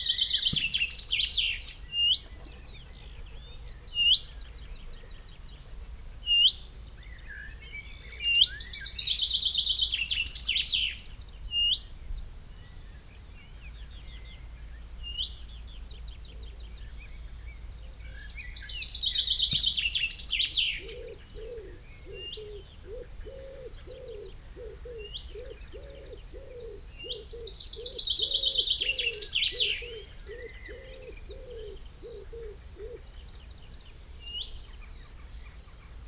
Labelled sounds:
Willow Warbler (Phylloscopus trochilus)